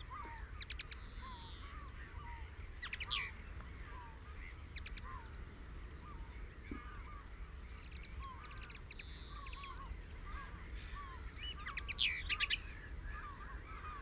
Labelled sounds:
Common Linnet (Linaria cannabina)